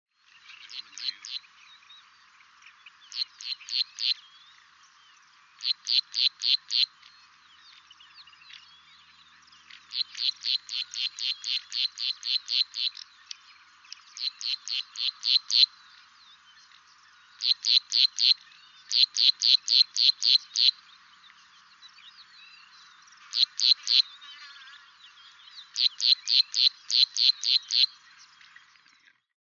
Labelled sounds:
Black-chested Prinia (Prinia flavicans)
- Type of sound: song
- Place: Zaagkuildrift road to Kgomo-Kgomo, Gauteng, South Africa
- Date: 2013-02-02 07:00